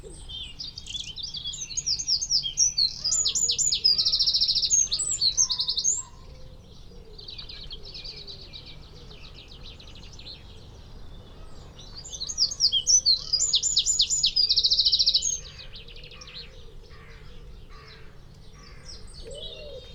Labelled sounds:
Eurasian Wren (Troglodytes troglodytes)
- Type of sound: song
- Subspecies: troglodytes
- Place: Ryedale District (near Helperthorpe), North Yorkshire, England, United Kingdom
- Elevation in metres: 80
- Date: 2024-03-31 07:33